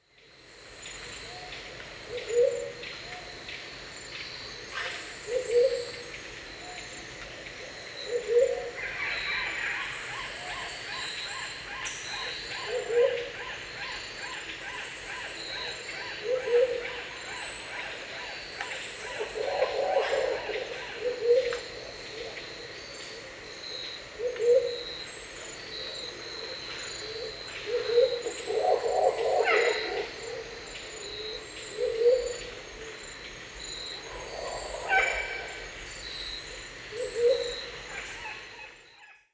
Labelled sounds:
White-faced Cuckoo-Dove (Turacoena manadensis)
- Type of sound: song
- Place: Sulawesi: Tangkoko lowlands, Indonesia
- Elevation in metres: 30
- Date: 2018-05-02 07:00